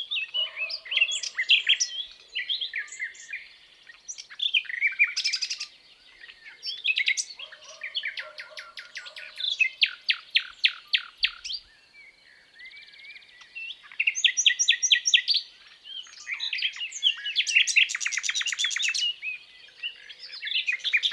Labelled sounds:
Common Nightingale (Luscinia megarhynchos)
- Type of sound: song